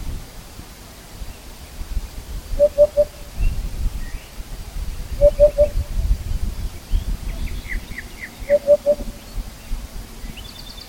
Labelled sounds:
Eurasian Hoopoe (Upupa epops)
- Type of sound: song